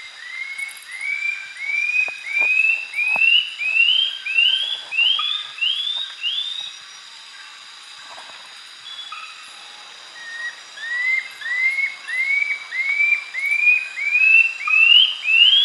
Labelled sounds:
Common Scale-backed Antbird (Willisornis poecilinotus)